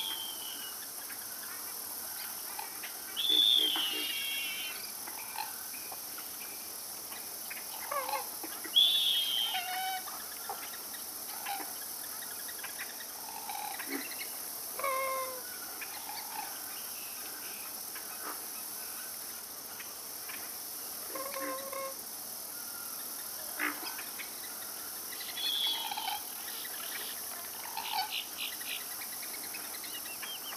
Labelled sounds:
Common Gallinule (Gallinula galeata)